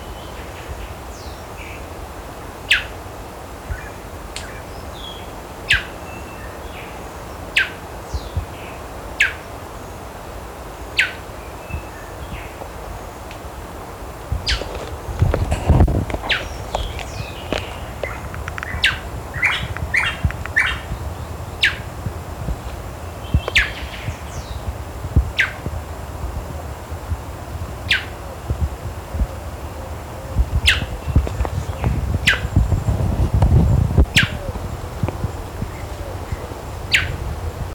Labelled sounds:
Tongan Whistler (Pachycephala jacquinoti)
- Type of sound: call